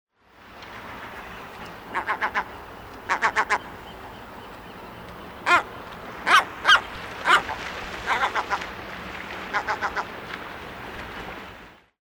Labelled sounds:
Western Gull (Larus occidentalis)
- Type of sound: flight call
- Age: adult
- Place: Glorietta Bay Park, Coronado, San Diego County, California, United States
- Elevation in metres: 0
- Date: 2020-07-28 05:59